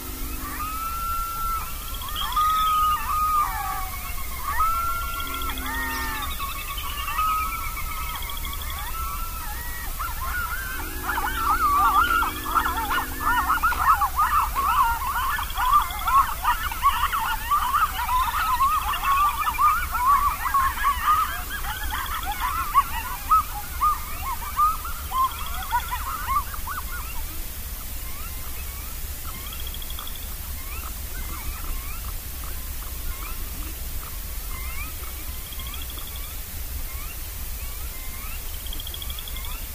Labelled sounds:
Sora (Porzana carolina)